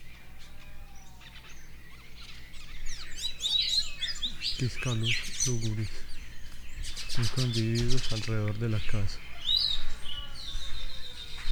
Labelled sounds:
Carib Grackle (Quiscalus lugubris)
- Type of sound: song